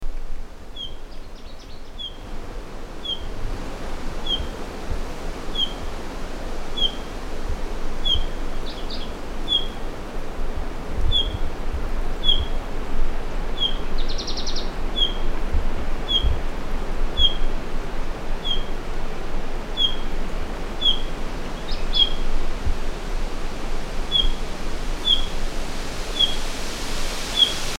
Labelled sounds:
Yellow-rumped Flycatcher (Ficedula zanthopygia)
- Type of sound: call
- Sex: male
- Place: Honghe National Nature Reserve, Heilongjiang, China
- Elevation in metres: 90
- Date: 2012-06-30 10:00
- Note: Natural calls. In plantation